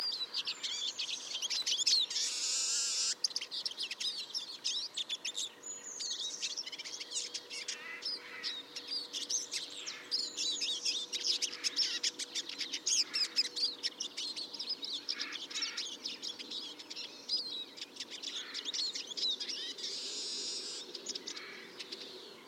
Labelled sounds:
Eurasian Siskin (Spinus spinus)
- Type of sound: song
- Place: Gampelen, Erlach, Bern, Switzerland
- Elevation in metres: 440
- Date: 2017-02-10 11:15